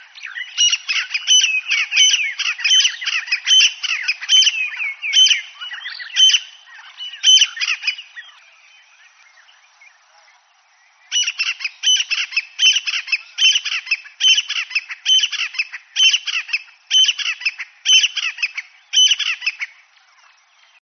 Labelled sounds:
Crested Francolin (Ortygornis sephaena)
- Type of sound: song
- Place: Paraa, Murchinson Falls National Park, NW Uganda, Uganda
- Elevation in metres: 800
- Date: 2011-07-11 19:09
- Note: A pair of birds standing under an acacia bush and singing in the evening